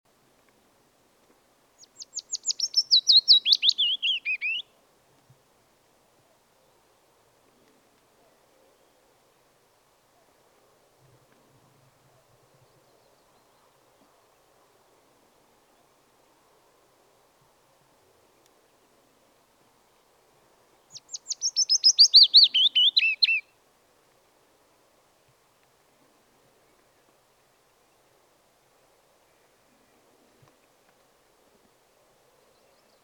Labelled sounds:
Willow Warbler (Phylloscopus trochilus)
- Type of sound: song
- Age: adult
- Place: Srath Brùra, Cataibh, Na Gaidhealtachd, Na h-Alba, United Kingdom
- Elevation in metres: 30
- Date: 2021-05-20 12:11
- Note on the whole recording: Recording of song from a single unpaired bird